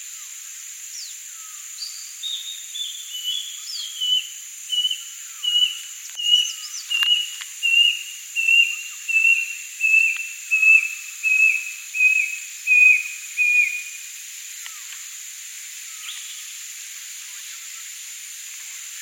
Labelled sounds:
Brush Cuckoo (Cacomantis variolosus)
- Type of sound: song